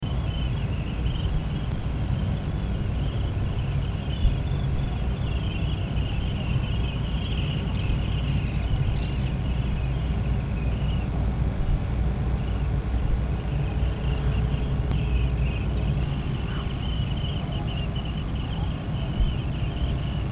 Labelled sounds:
Greater Sand Plover (Charadrius leschenaultii)
- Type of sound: alarm call
- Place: Serangan island (south), Bali, Indonesia
- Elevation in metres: 0
- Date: 2015-10-12 12:00
- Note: Large flock of more than 1.000 birds in migration halt, after new landing following a take off due to an alert caused by a parasailer flying over them